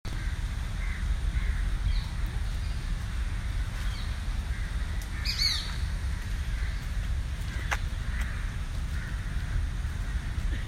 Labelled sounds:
Shikra (Accipiter badius)
- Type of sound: call
- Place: Thimbirigasyaya (near Colombo), Colombo, Western Province, Sri Lanka
- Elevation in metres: 10
- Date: 2020-01-07 07:30